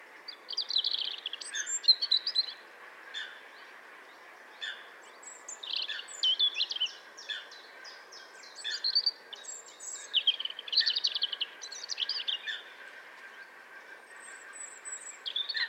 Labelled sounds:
European Robin (Erithacus rubecula)
- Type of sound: song
- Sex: male
- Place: Bernissart, Hainaut, Wallonie, Belgium
- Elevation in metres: 20
- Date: 2021-03-07 09:05